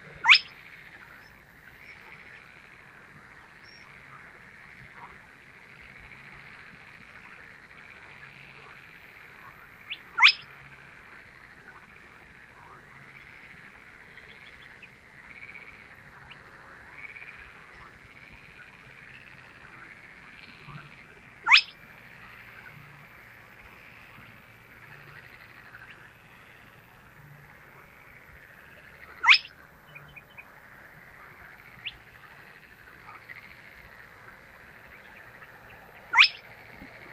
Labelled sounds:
Spotted Crake (Porzana porzana)
- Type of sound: song